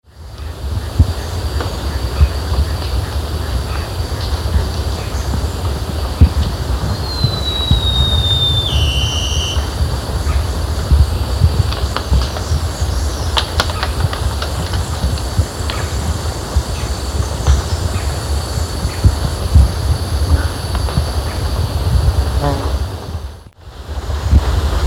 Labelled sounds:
Sharpbill (Oxyruncus cristatus)
- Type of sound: song
- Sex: male
- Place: Morona-Santiago: e-slope Cord. de Cutucú: Uuntsuants, Ecuador
- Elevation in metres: 1000
- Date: 2002-01-26 15:06